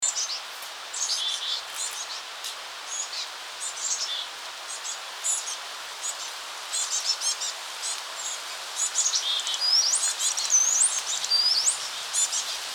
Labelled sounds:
Black-capped Chickadee (Poecile atricapillus)
- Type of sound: call
- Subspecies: fortuitus
- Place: Wenas Campground, WA, United States
- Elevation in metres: 750
- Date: 2015-06-19 09:38